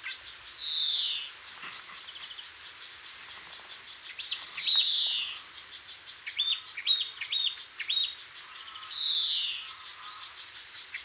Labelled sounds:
Icterine Warbler (Hippolais icterina)
- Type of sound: song